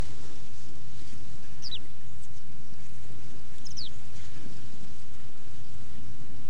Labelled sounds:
Eurasian Skylark (Alauda arvensis)
- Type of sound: nocturnal flight call
- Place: Carne, Wexford, County Wexford, Ireland
- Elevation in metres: 0
- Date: 2022-09-20 00:00